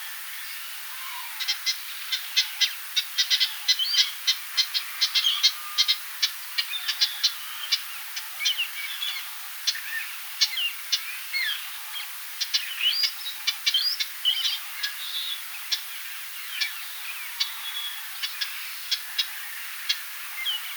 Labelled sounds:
Western Olivaceous Warbler (Iduna opaca)
- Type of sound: call
- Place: Caio, Cacheu, Guinea-Bissau
- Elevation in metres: 0
- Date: 2020-01-15 18:59